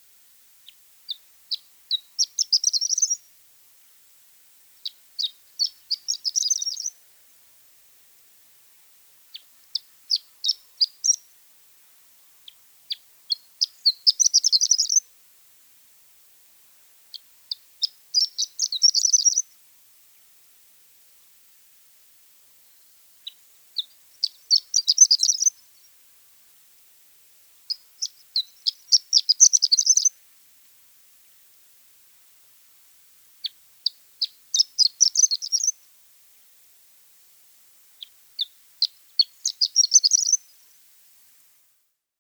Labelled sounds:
Horned Lark (Eremophila alpestris)